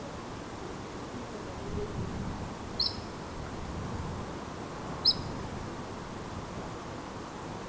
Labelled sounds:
Eurasian Coot (Fulica atra)
- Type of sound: call
- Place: Havelte, Westerveld, Drenthe, Netherlands
- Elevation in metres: 10
- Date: 2024-04-11 23:00